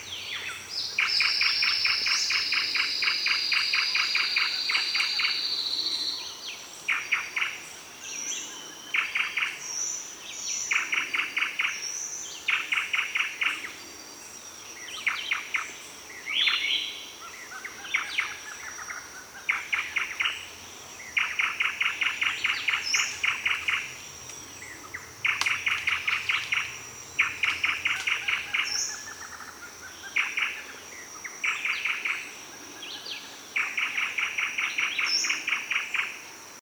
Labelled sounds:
Blue-backed Manakin (Chiroxiphia pareola)
- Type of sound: call